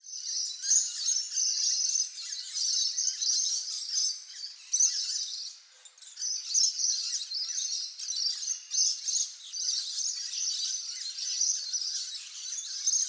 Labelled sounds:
Scaly-breasted Lorikeet (Trichoglossus chlorolepidotus)
- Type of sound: call, flight call
- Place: Mount Molloy, Queensland, Australia
- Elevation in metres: 400
- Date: 2013-07-29 06:40
- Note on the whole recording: Noisy feeding flock in the morning at campsite Mount Molloy. Around 0:40, the flock flushes. Recording was modified slightly: high pass filtering (< 400 Hz and a bit < 1500 Hz); amplifying